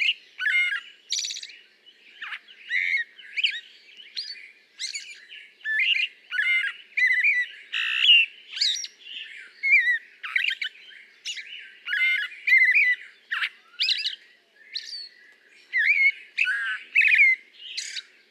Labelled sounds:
Rufous-backed Thrush (Turdus rufopalliatus)
- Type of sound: song